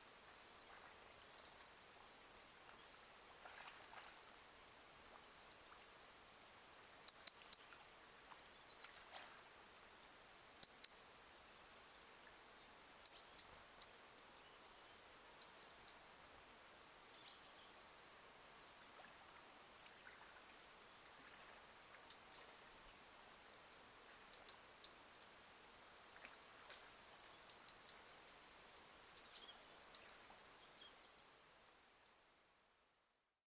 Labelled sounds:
European Robin (Erithacus rubecula)
- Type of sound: call